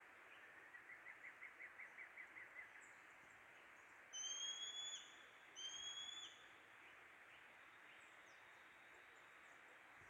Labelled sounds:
Mantled Hawk (Pseudastur polionotus)
- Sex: male
- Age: adult
- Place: Joinville, Santa Catarina, Brazil
- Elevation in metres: 850
- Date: 2022-08-23 10:00